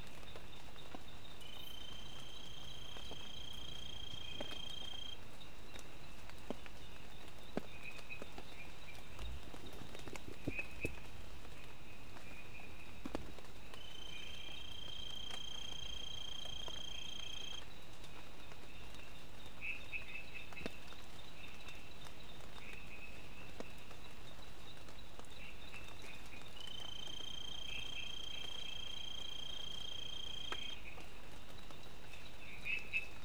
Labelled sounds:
Duolandrevus karnyi
- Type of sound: calling song
- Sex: male
- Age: adult
- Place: West Java, Cibodas [Tjibodas], Indonesia
- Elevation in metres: 1400
- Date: 1993-03-25
- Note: Filename: 0645duol.wav; light: dark; tape no.: SO3/93; filter: cut below 500 Hz; Bel.; in hohlem Ast; s.Tgb